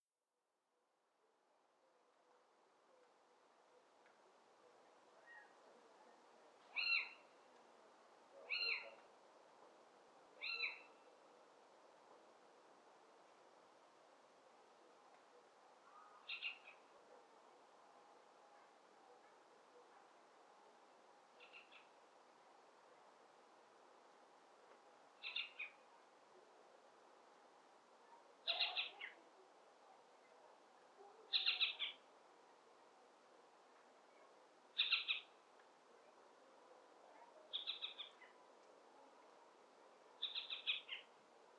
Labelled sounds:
Little Owl (Athene noctua)
- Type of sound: call, song
- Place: Arnhem, Arnhem, Gelderland, Netherlands
- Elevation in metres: 10
- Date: 2017-09-28 21:18